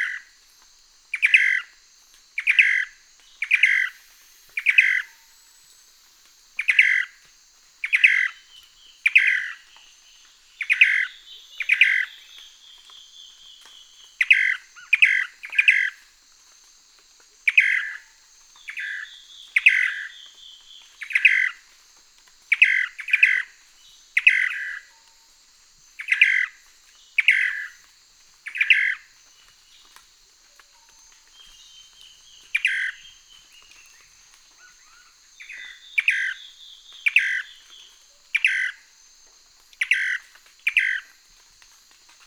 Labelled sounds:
Blue-backed Manakin (Chiroxiphia pareola)
- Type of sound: song